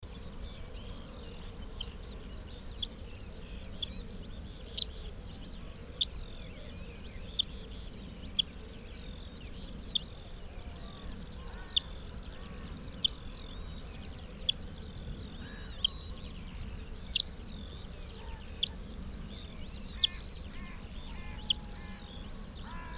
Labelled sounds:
Corn Bunting (Emberiza calandra)
- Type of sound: call, song
- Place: Ryedale District (near Helperthorpe), North Yorkshire, England, United Kingdom
- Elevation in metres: 90
- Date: 2012-03-26 05:30